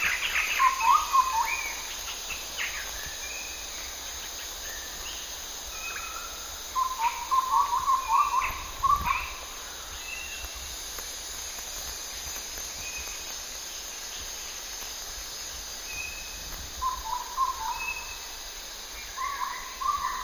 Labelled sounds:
Chestnut-rumped Babbler (Stachyris maculata)